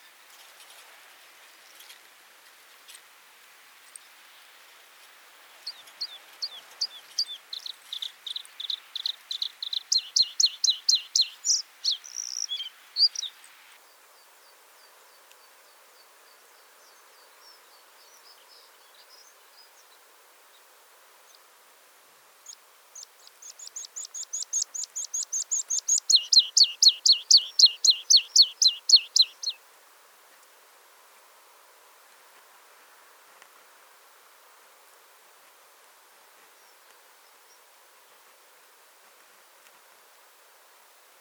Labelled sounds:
Bluethroat (Luscinia svecica)